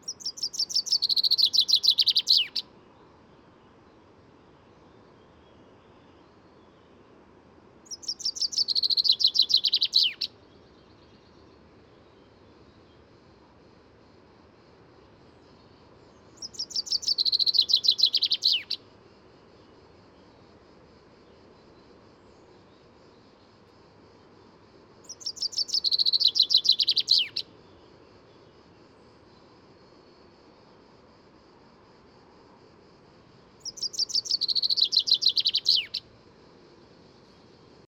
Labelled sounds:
Common Chaffinch (Fringilla coelebs)
- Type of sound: song